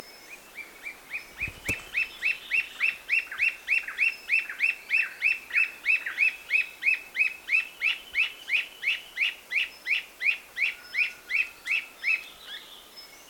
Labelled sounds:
Rufous-capped Nunlet (Nonnula ruficapilla)
- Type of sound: song
- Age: adult
- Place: Canaã dos Carajás, State of Pará, Brazil
- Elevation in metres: 550
- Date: 2023-04-04 06:30